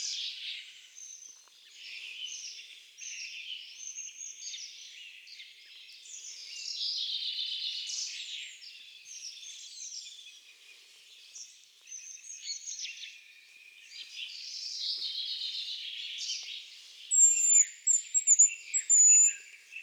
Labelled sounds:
Hazel Grouse (Tetrastes bonasia)
- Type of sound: song